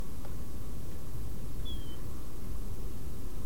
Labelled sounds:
European Golden Plover (Pluvialis apricaria)
- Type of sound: flight call, nocturnal flight call
- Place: Great Britain (near Hunmanby), North Yorkshire, England, United Kingdom
- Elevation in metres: 60
- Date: 2022-03-10 22:40